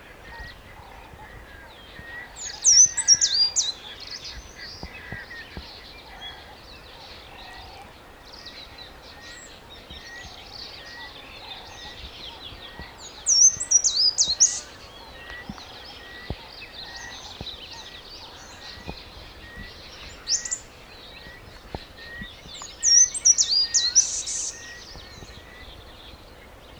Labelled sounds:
Fairy Flycatcher (Stenostira scita)
- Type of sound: call